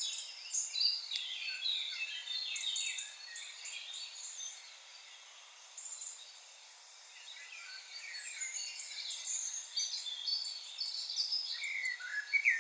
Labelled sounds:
Common Blackbird (Turdus merula)
- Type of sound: song